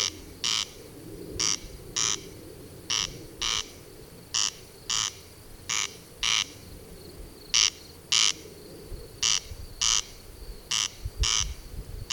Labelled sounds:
Corn Crake (Crex crex)
- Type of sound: song